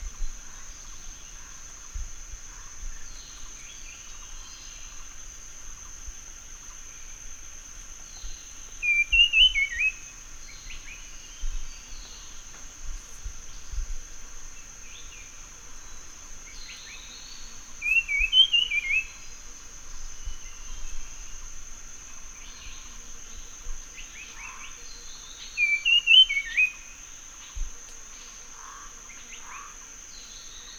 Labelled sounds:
Rufous-throated Fulvetta (Schoeniparus rufogularis)
- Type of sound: song